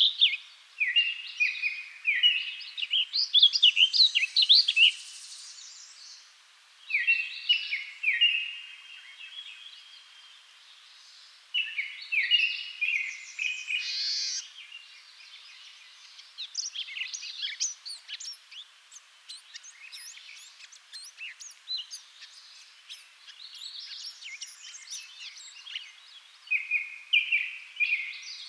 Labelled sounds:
Warbling Vireo (Vireo gilvus)
- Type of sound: song